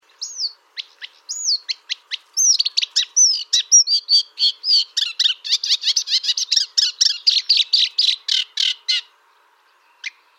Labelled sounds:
African Reed Warbler (Acrocephalus baeticatus)
- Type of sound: song
- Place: Embassament d'Utxesa-Secà, Segrià, Catalunya, Spain
- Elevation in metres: 150
- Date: 2013-06-22 06:31